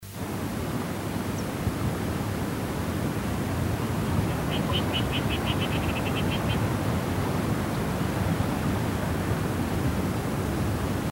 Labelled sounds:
White-cheeked Cotinga (Zaratornis stresemanni)
- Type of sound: call, song
- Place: Lima: Above Hortigal, Peru
- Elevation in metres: 4100
- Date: 1987-03-08
- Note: Tape ref. 2B 10-19